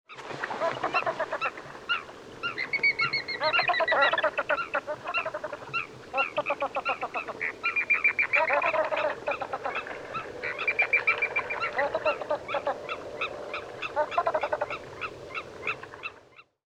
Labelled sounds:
Andean Flamingo (Phoenicoparrus andinus)
- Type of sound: call
- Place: Lake north of Abra Pampa, Jujuy, Argentina
- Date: 2013-10-17 16:00